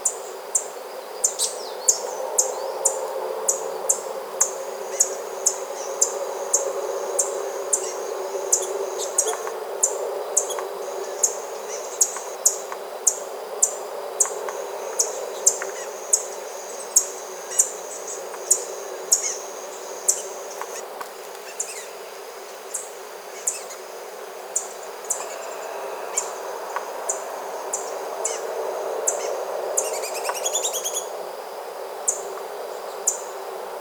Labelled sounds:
Guira Tanager (Hemithraupis guira)